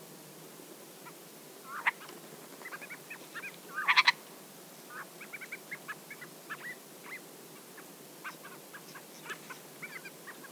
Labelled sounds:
Canada Jay (Perisoreus canadensis)